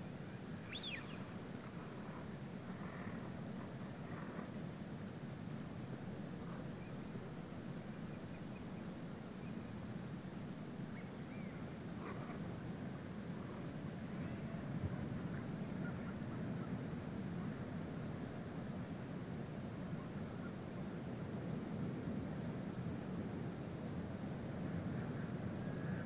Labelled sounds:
Redwing (Turdus iliacus)
- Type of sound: nocturnal flight call